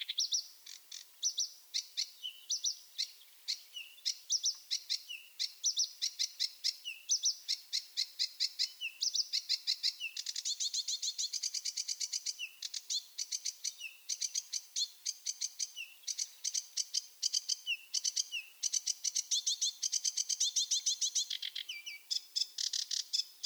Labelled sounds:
Sedge Warbler (Acrocephalus schoenobaenus)
- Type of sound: song